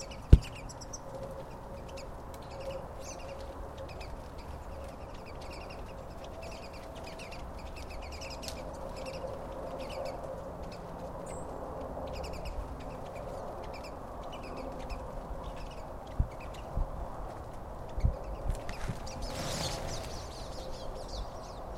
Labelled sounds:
Pine Siskin (Spinus pinus)